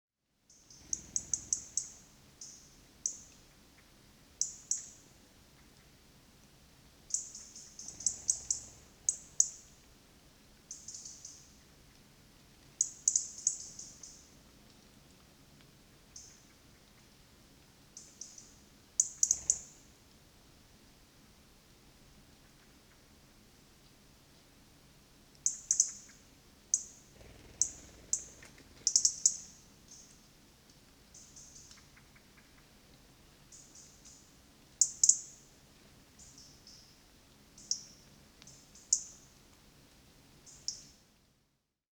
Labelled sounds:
European Robin (Erithacus rubecula)
- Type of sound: call
- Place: Sainte-Colombe-sur-Guette, Aude, Occitanie, France
- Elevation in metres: 1300
- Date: 2022-10-30 18:00
- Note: ls12 + stereo esm aom5024